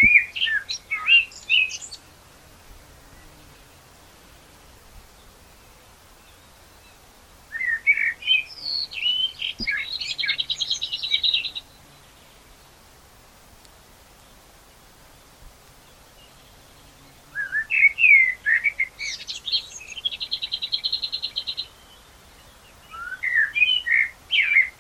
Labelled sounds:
Common Blackbird (Turdus merula)
- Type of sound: song